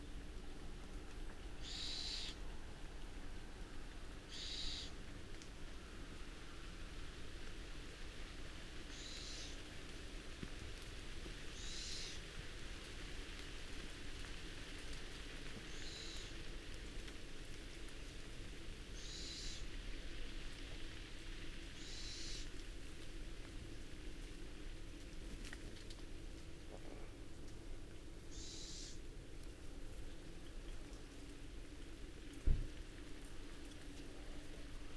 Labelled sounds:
Little Owl (Athene noctua)
- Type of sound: call
- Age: juvenile
- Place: Ryedale District (near Helperthorpe), North Yorkshire, England, United Kingdom
- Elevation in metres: 70
- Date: 2017-07-04 22:03
- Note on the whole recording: Little owl calls ... fledgling ... not filtered ... parabolic ... background noise ... droplets falling from trees ... recorded close to nest site